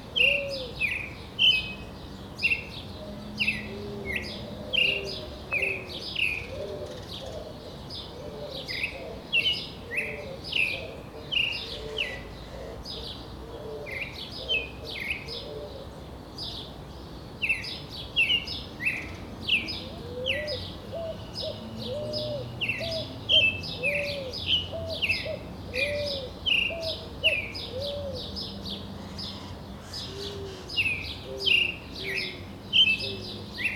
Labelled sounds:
Creamy-bellied Thrush (Turdus amaurochalinus)
- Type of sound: song